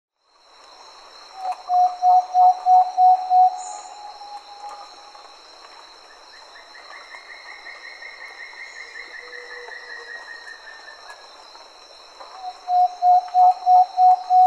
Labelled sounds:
Thrush-like Antpitta (Myrmothera campanisona)
- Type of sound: song
- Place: Rio Grande area, Bolivar, Venezuela
- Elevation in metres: 100
- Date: 1994-02-13
- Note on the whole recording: ID certainty 100%. (Archiv. tape 7 side A track 28 seq. A)